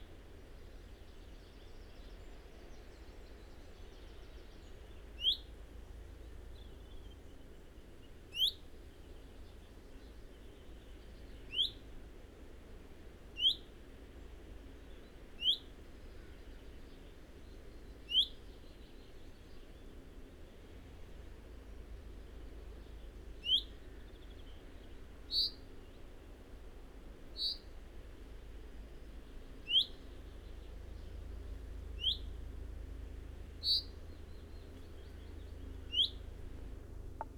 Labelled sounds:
Common Chaffinch (Fringilla coelebs)
- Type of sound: call